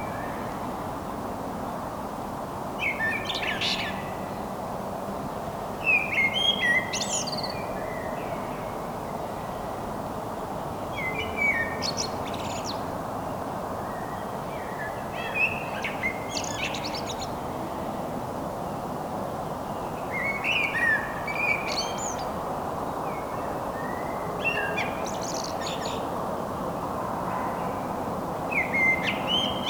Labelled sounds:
Common Blackbird (Turdus merula)
- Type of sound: song